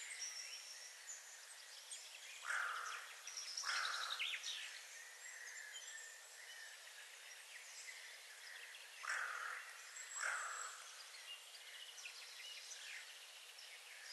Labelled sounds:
Greater Spotted Eagle (Clanga clanga)
- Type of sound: call